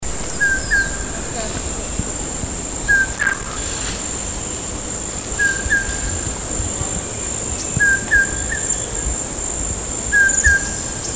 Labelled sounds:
Moustached Hawk-Cuckoo (Hierococcyx vagans)
- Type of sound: song
- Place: Kinabatangan Jungle Camp, Lower Kinabatangan River, Sabah, Borneo, Malaysia
- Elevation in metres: 50
- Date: 2009-08-07
- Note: Singing low in the riverside canopy